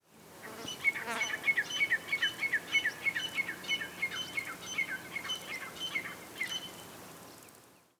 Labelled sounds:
Grey Francolin (Ortygornis pondicerianus)
- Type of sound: song
- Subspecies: mecranensis
- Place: Minab, Hormozgan Province, Iran
- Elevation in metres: 20
- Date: 2019-12-03 09:30